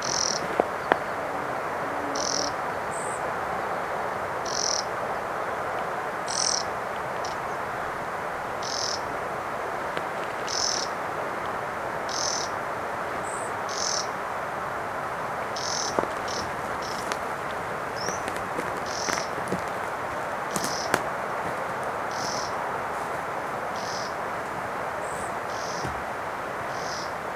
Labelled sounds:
Taiga Flycatcher (Ficedula albicilla)